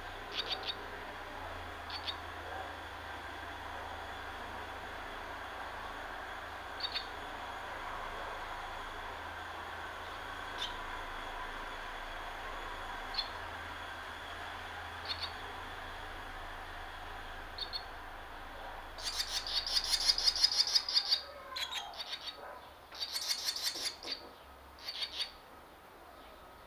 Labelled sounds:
Barn Swallow (Hirundo rustica)
- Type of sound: begging call